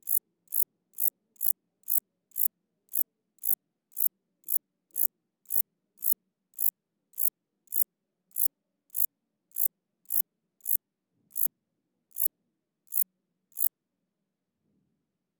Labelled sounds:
Basque Bush-cricket (Zeuneriana abbreviata)
- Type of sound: calling song
- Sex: male
- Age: adult
- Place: (Pyrénées Atlantiques) Buzy, Tourbiere d’ Ourte et Serruse, 8-VIII-2020 – loc 1, France
- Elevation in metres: 368
- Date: 2020-08-09 00:47
- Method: studio recording